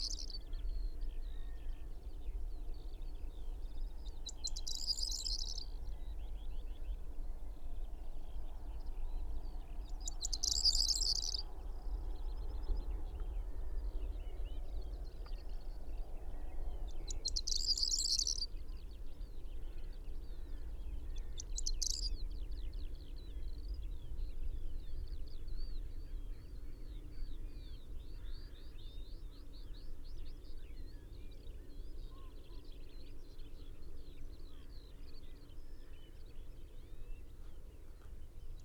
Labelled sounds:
Corn Bunting (Emberiza calandra)
- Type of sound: song